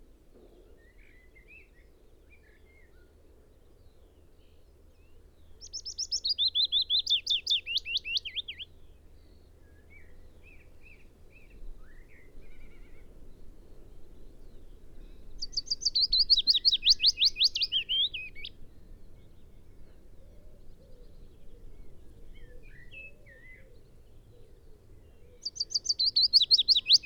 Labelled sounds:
Willow Warbler (Phylloscopus trochilus)
- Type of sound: song